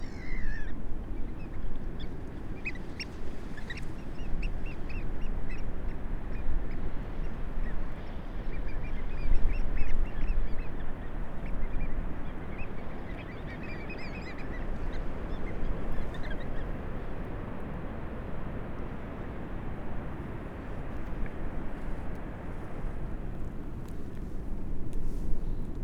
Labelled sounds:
Eurasian Oystercatcher (Haematopus ostralegus)
- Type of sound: call, flight call
- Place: Scarborough District, North Yorkshire, England, United Kingdom
- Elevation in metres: 40
- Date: 2017-02-10 11:18